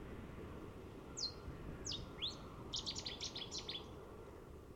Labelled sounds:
Cetti's Warbler (Cettia cetti)
- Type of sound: song
- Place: Carolles, Manche, Normandie, France
- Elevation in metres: 60
- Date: 2021-09-21 07:30